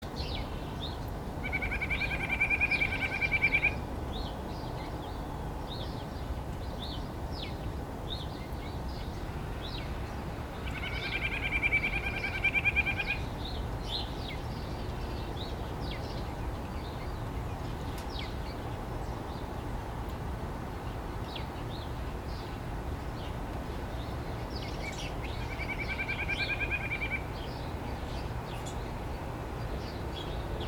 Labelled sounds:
White-breasted Nuthatch (Sitta carolinensis)
- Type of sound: call, song
- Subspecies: carolinensis
- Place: Oyster Bay (near Lattingtown), Nassau, New York, United States
- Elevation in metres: 10
- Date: 2015-03-12 07:30